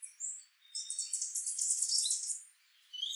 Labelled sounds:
Ashy-throated Bush Tanager (Chlorospingus canigularis)
- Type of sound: song
- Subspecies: conspicillatus
- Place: Mindo (near San Carlos), Cantón San Miguel de Los Bancos, Pichincha, Ecuador
- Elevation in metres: 1500
- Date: 2023-08-07 10:30